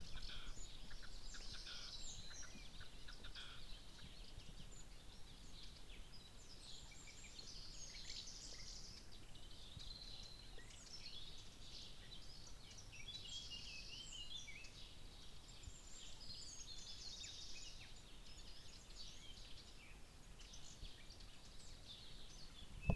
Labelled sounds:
Red-legged Partridge (Alectoris rufa)
- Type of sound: song
- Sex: male
- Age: adult
- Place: Ribeira de São Cristovão, Portugal
- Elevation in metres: 60
- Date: 2023-03-18 07:45